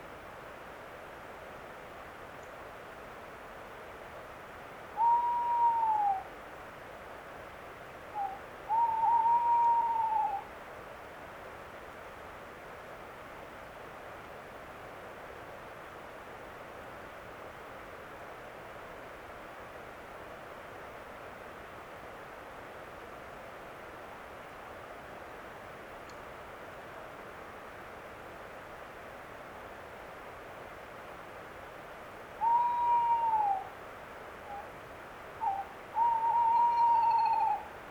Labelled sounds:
Tawny Owl (Strix aluco)
- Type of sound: song